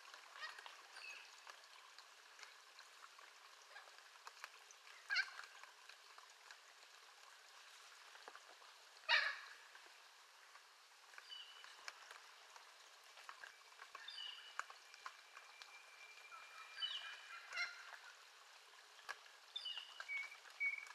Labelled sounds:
Eared Quetzal (Euptilotis neoxenus)
- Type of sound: song